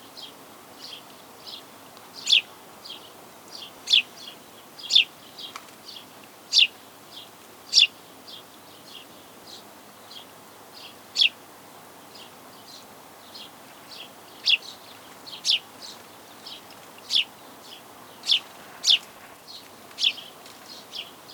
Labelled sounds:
House Sparrow (Passer domesticus)
- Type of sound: call